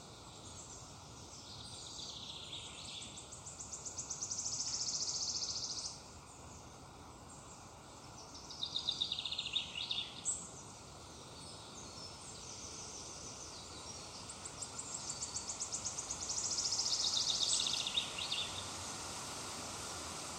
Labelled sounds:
Wood Warbler (Phylloscopus sibilatrix)
- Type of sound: song